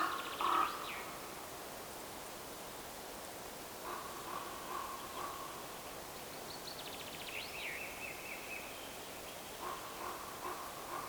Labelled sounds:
Northern Raven (Corvus corax)